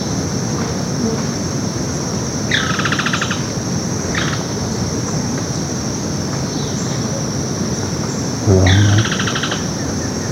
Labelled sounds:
Collared Trogon (Trogon collaris)
- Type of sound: call